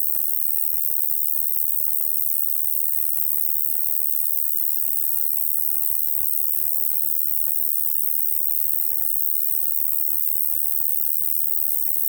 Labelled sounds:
Roesel’s Bush-cricket (Roeseliana roeselii)
- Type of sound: calling song